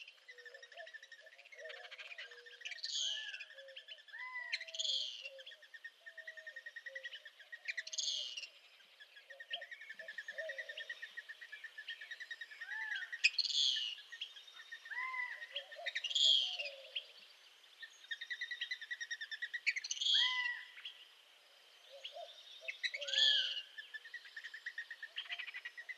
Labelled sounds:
Thick-billed Kingbird (Tyrannus crassirostris)
- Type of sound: call